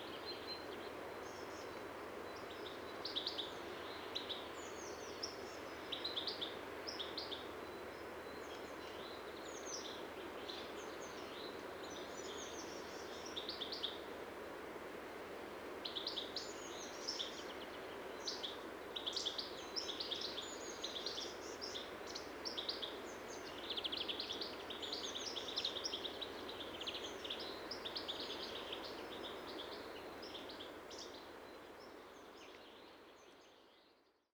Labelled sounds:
European Goldfinch (Carduelis carduelis)
- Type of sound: call